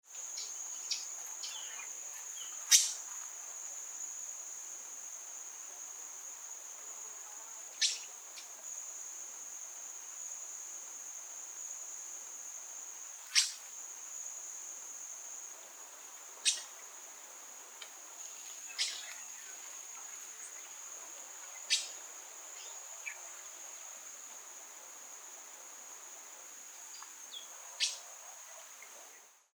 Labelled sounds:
Crested Malimbe (Malimbus malimbicus)
- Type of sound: call
- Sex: male
- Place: Sempaya, Semuliki National Park, Bundibugyo, Western Region, Uganda
- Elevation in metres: 700
- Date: 2015-03-08 13:18
- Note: One male calling from different perches at mid-level. Habitat: secondary evergreen forest